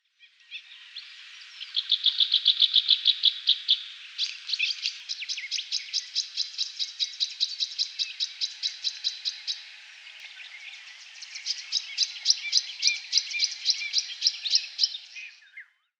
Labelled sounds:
Brown-headed Honeyeater (Melithreptus brevirostris)
- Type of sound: call, song
- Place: Bowra Station, near Cunnamulla, Queensland, Australia
- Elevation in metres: 200
- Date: 2015-10-14 16:30